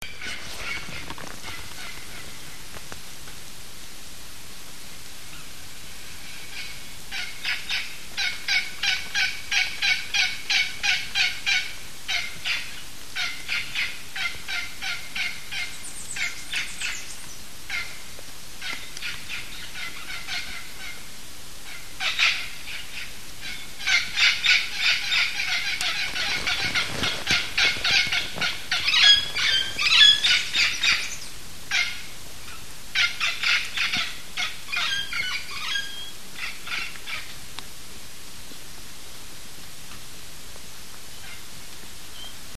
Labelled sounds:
Scaly-naped Amazon (Amazona mercenarius)
- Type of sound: flight call
- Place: Lepipuerto, Serrania de los Yariguies, Colombia
- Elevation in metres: 2900
- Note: At least 2 individuals. Background passerine not known